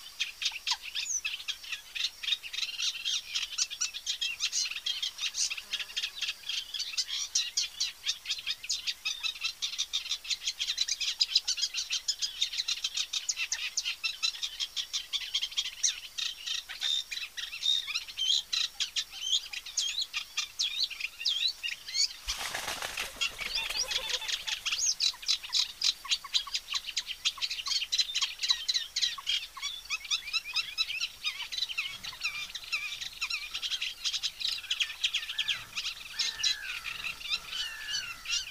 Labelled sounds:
African Reed Warbler (Acrocephalus baeticatus)
- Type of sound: song